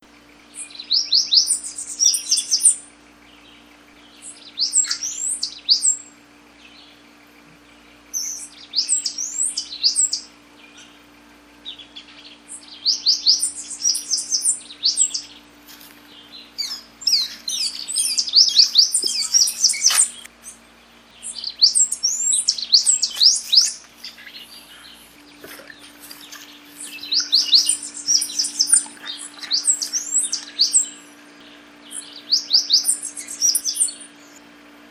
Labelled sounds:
Bananaquit (Coereba flaveola)
- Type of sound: song
- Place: Presidente Figueiredo, Amazonas, Brazil
- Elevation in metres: 70
- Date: 2019-08-01 12:02